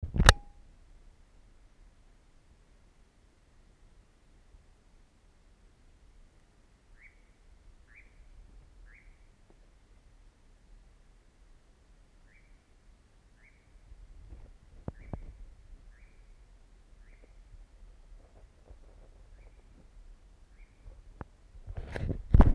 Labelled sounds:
European Nightjar (Caprimulgus europaeus)
- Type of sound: flight call
- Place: Gmina Milicz, milicki, Województwo dolnośląskie, Poland
- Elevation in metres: 120
- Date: 2019-06-19 22:00